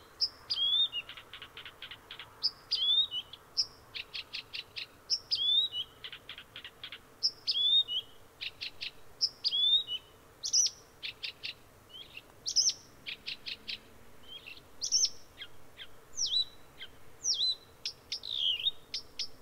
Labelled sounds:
Blyth's Reed Warbler (Acrocephalus dumetorum)